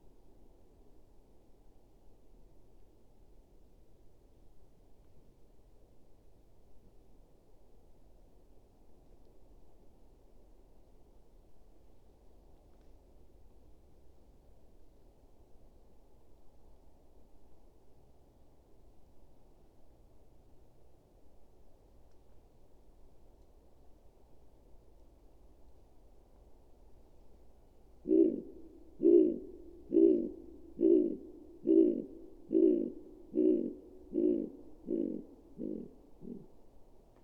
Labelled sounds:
Great Grey Owl (Strix nebulosa)
- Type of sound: song